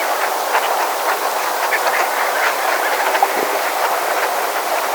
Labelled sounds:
Northern Shoveler (Spatula clypeata)
- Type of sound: call
- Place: Philomath Sewage Ponds, Philomath, Benton County, Oregon, United States
- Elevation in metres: 80
- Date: 2020-10-09 15:12